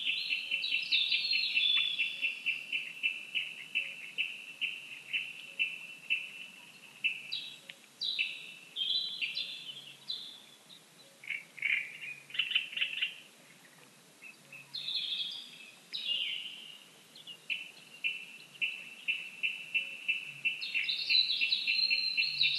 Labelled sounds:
Water Rail (Rallus aquaticus)
- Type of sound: song